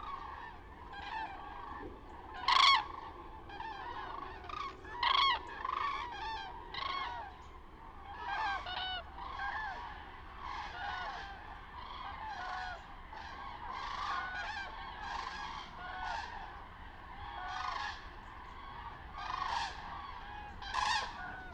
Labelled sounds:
Common Crane (Grus grus)